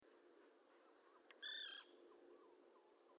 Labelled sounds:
Common Tern (Sterna hirundo)
- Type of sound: call
- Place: Ouddorp, Goeree-Overflakkee, Zuid-Holland, Netherlands
- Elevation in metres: 0
- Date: 2019-08-04 09:00
- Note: overvliegende vogel